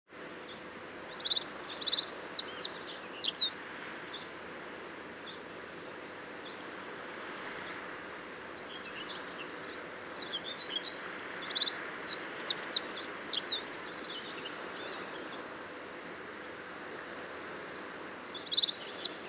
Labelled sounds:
Common Reed Bunting (Emberiza schoeniclus)
- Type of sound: song
- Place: Enebågsudden, Brevik, Västergötland, Sweden
- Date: 2010-07-14